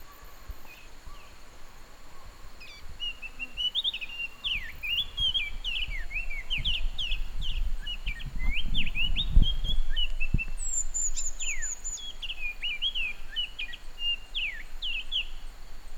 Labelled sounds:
White-chinned Myzomela (Myzomela albigula)
- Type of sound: song
- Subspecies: albigula
- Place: Damunu, Rossel I, Milne Bay Province, Papua New Guinea
- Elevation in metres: 120
- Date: 2017-04-29 07:30